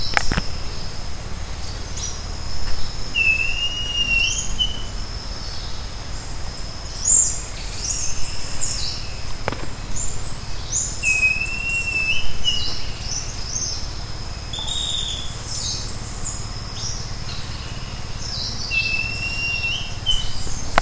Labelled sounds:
Northern Schiffornis (Schiffornis veraepacis)
- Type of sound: song
- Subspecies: veraepacis
- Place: El Copal Reserve, Costa Rica
- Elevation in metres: 1000
- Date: 2020-03-12 10:00